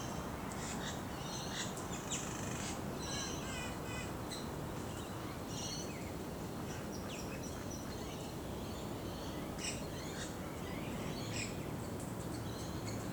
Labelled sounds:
Common Myna (Acridotheres tristis)